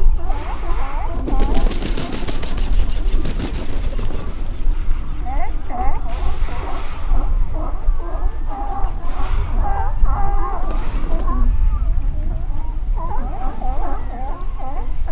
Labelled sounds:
Pelagic Cormorant (Urile pelagicus)
- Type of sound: call